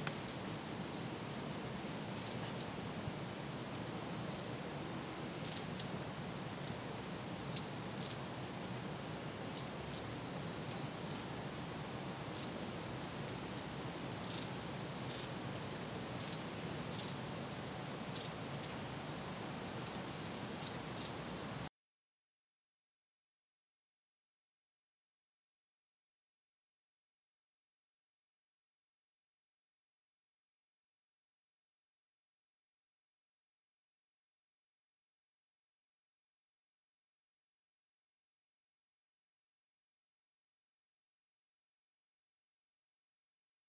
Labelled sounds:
Long-tailed Tit (Aegithalos caudatus)
- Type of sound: call